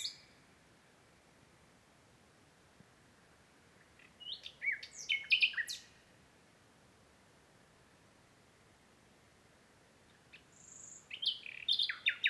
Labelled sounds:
Common Nightingale (Luscinia megarhynchos)
- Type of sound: song